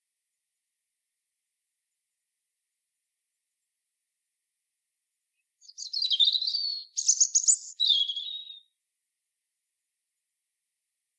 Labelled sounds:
European Robin (Erithacus rubecula)
- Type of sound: song